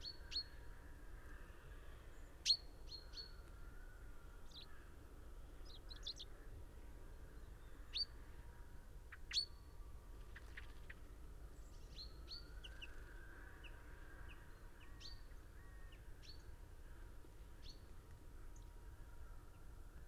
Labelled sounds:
Common Chaffinch (Fringilla coelebs)
- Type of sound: call, song
- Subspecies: coelebs
- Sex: male
- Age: adult
- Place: Ryedale Disrict, (near Helperthorpe), North Yorkshire, England, United Kingdom
- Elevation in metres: 80
- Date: 2020-01-20 08:15
- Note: Chaffinch call ... song ... parabolic ... not filtered ... background noise